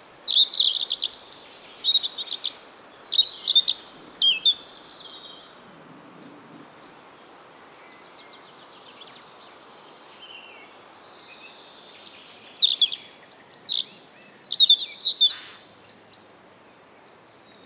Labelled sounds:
European Robin (Erithacus rubecula)
- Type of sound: song